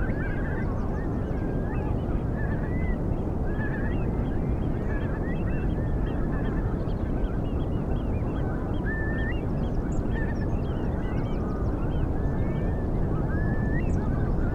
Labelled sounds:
Pink-footed Goose (Anser brachyrhynchus)